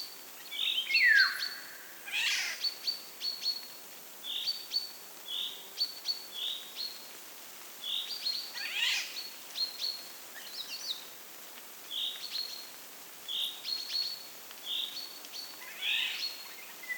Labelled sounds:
Eurasian Golden Oriole (Oriolus oriolus)